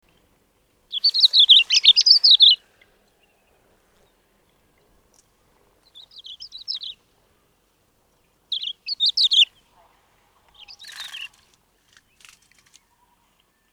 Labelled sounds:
Yellow-bellied Eremomela (Eremomela icteropygialis)
- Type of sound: song
- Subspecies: griseoflava
- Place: Soda Plain, Ethiopia
- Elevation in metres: 1500
- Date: 2015-01-06 07:50
- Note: songs from a pair of birds moving in small, isolated bushes in an open, grazed savanna